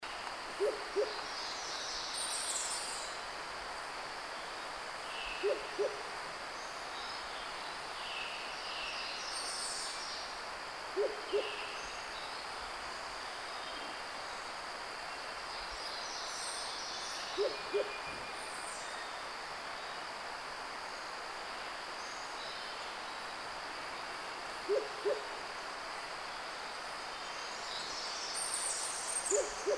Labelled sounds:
Lesson's Motmot (Momotus lessonii)
- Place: Cusuco National Park, Honduras
- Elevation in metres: 1850
- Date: 2021-05-30 06:00